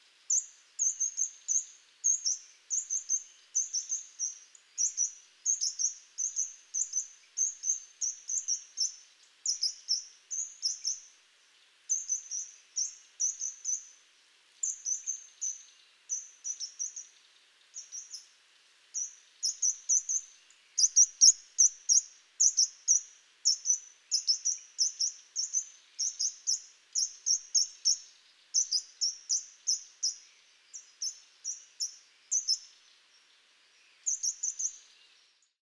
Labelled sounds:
Thorn-tailed Rayadito (Aphrastura spinicauda)
- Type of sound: call